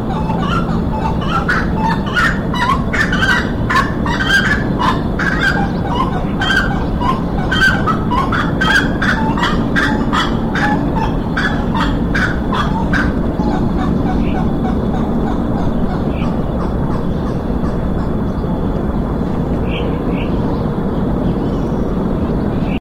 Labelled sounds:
Grey-cowled Wood Rail (Aramides cajaneus)
- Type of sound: song